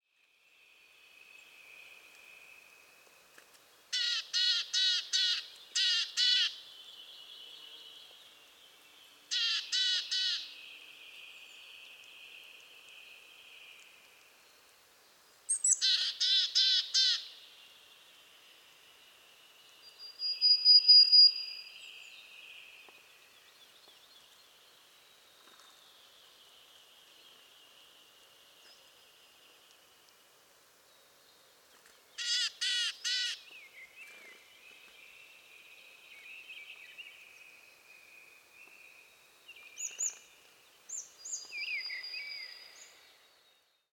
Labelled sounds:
Willow Tit (Poecile montanus)
- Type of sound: alarm call, call
- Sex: female, male
- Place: Gmina Susiec (near Oseredek), Tomaszów Lubelski County, Lublin Voivodeship, Poland
- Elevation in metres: 240
- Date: 2023-04-09 15:30